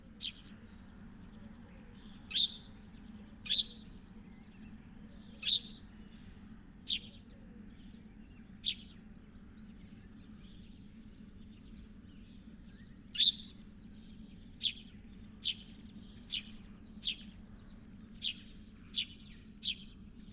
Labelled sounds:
Eurasian Tree Sparrow (Passer montanus)
- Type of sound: call
- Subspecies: montanus
- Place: Ryedale District (near Helperthorpe), North Yorkshire, England, United Kingdom
- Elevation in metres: 80
- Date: 2019-01-19 07:58